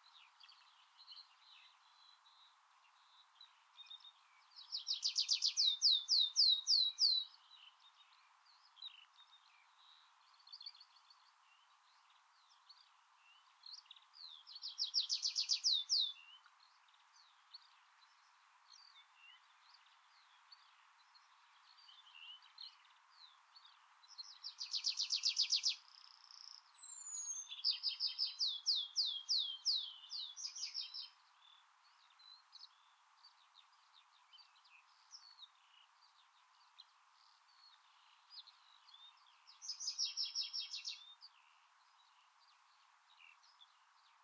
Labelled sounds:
Tree Pipit (Anthus trivialis)
- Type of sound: song